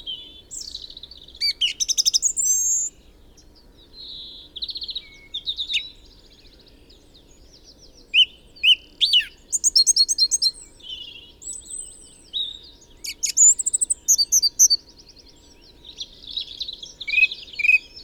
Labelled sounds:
Song Thrush (Turdus philomelos)
- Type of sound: song